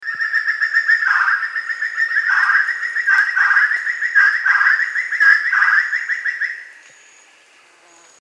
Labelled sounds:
Ferruginous Partridge (Caloperdix oculeus)
- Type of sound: song
- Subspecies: oculeus
- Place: Kaeng Krachan National Park, Thailand
- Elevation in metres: 360
- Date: 2012-03-13
- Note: started recording during call, did not get the start